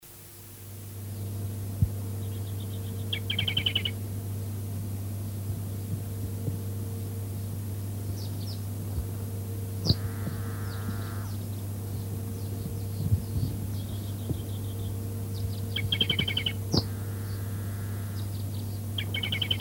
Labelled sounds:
Woodpecker Finch (Camarhynchus pallidus)
- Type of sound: song
- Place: Galápagos: Media Luna, Santa Cruz, Ecuador
- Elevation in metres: 135
- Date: 1979-02-22
- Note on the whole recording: 2 cuts of same bird